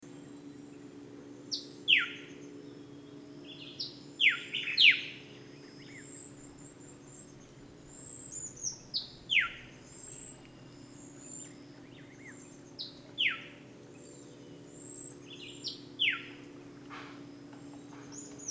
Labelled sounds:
Buff-breasted Wren (Cantorchilus leucotis)
- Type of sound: song
- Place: Reserva Natural Bojonawi, Colombia
- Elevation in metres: 50
- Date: 2018-08-08 14:30